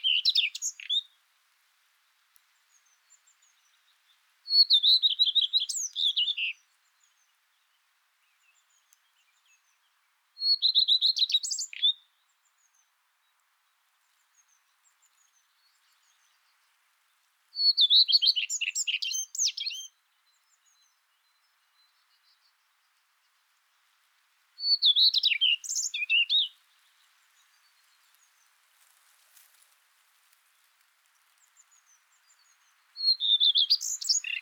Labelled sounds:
Common Redstart (Phoenicurus phoenicurus)
- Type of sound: song